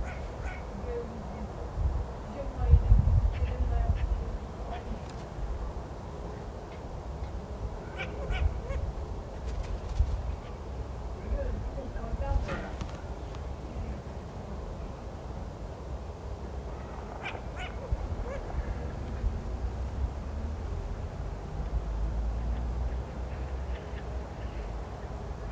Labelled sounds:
Long-eared Owl (Asio otus)